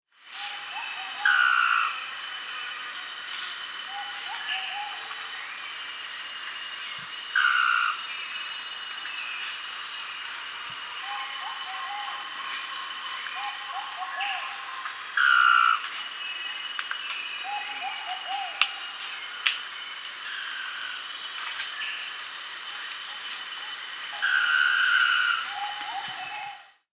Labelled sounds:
Northern Bentbill (Oncostoma cinereigulare)
- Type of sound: song
- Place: Esquinas lodge, Piedras Blancas NP, Puntarenas, Costa Rica
- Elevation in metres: 100
- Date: 2010-03-21 10:40
- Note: (Background: Short-billed Pigeon, Stripe-throated Hermit)